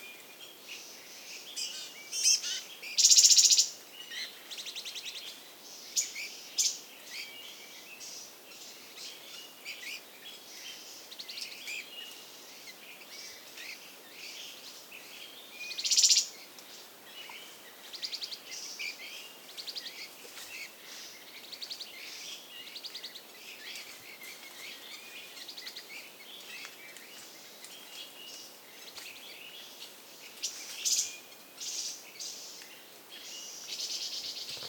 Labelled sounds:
Huet's Fulvetta (Alcippe hueti)